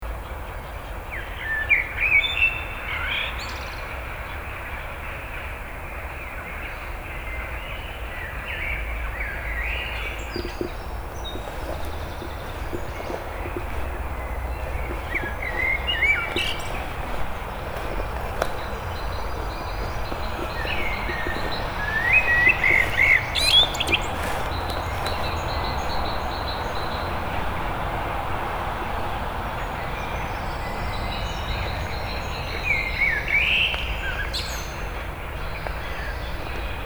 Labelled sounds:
Common Blackbird (Turdus merula)
- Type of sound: song
- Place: Rijswijkse Bos, Rijswijk, ZH, Netherlands
- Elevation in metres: 0
- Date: 2010-05-08 20:00